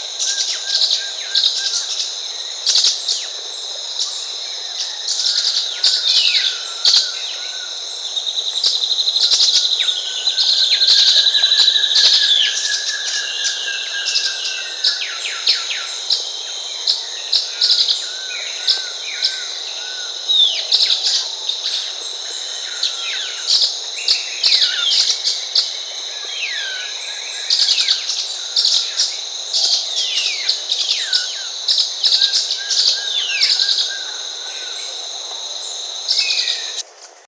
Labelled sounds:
Dot-winged Antwren (Microrhopias quixensis)
- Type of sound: call